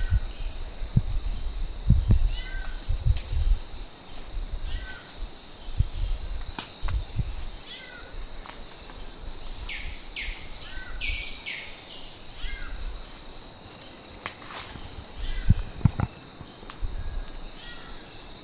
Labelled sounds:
Cinnamon-vented Piha (Lipaugus lanioides)
- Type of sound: song